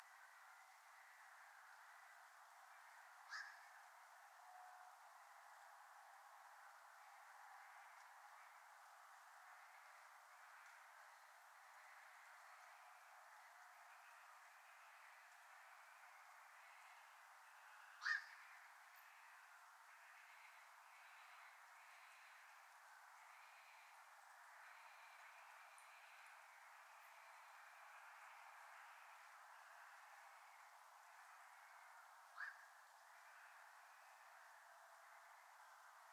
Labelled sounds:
Black-crowned Night Heron (Nycticorax nycticorax)
- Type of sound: nocturnal flight call
- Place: Fontaine-le-Comte, Vienne, Nouvelle-Aquitaine, France
- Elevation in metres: 140
- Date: 2020-04-24 05:00